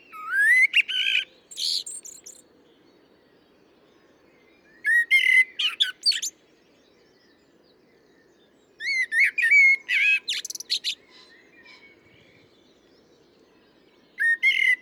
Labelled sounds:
Common Blackbird (Turdus merula)
- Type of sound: song